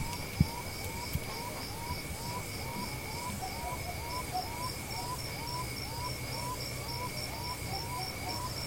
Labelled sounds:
Fiery-necked Nightjar (Caprimulgus pectoralis)
- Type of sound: call
- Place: Grahamstown, Western District, Eastern Cape, South Africa
- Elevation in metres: 600
- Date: 2016-04-15 04:00
- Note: The 'wok-wok-wok' call of a distant Fiery-necked nightjar in the early hours of the morning